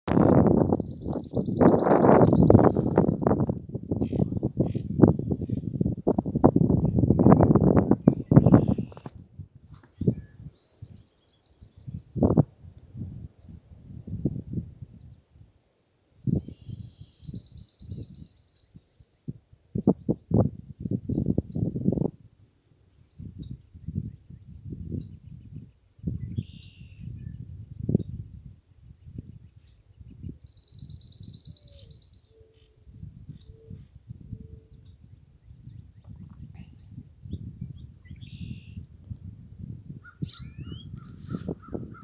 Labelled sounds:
Swamp Sparrow (Melospiza georgiana)
- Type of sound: song
- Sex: male
- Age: adult
- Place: Selwyn (near Bridgenorth), Peterborough County, Ontario, Canada
- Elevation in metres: 260
- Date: 2020-04-15 09:30